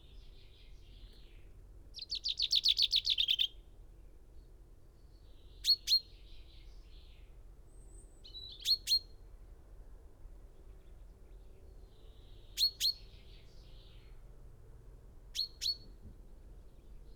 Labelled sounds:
Common Chaffinch (Fringilla coelebs)